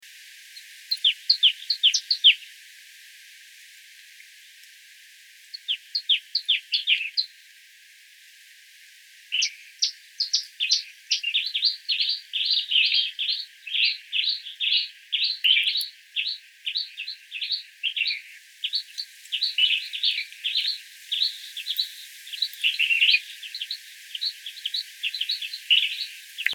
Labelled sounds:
Common Tailorbird (Orthotomus sutorius)
- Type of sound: song
- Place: Yuanshan(园山), Shenzhen Shi, Guangdong Sheng, China
- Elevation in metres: 380
- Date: 2021-01-17 10:20